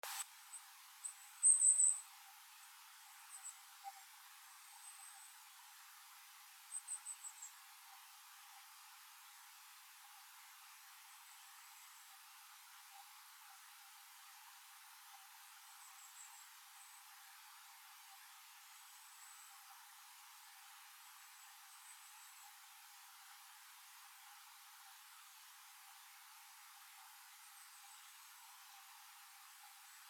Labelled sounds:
Long-tailed Tit (Aegithalos caudatus)
- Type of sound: call
- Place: Siebentischwald, Augsburg, Bavarian Swabia, Bavaria, Germany
- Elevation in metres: 500
- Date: 2017-11-07 16:30